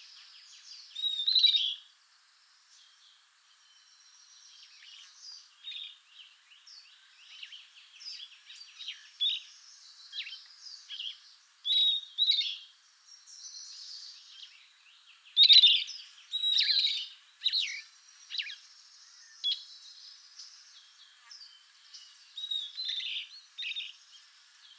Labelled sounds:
Northern Beardless Tyrannulet (Camptostoma imberbe)